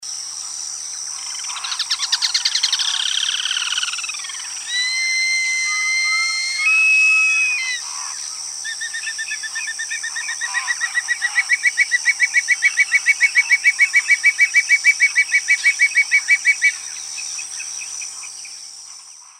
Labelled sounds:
Great Black Hawk (Buteogallus urubitinga)
- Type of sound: call, song
- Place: 10 km S Pocone on Transpantaneira, Mato Grosso, Brazil
- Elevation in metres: 110
- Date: 2000-09-18 06:50
- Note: Single bird in a tree in pasture - filtered to reduce hum from power line - same bird as in XC314048